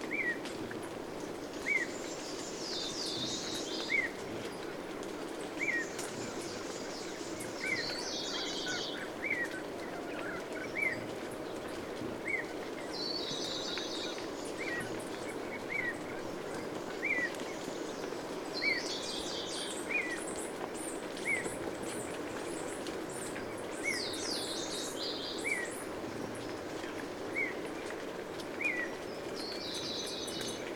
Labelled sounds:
Smoky Bush Tyrant (Myiotheretes fumigatus)
- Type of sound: dawn song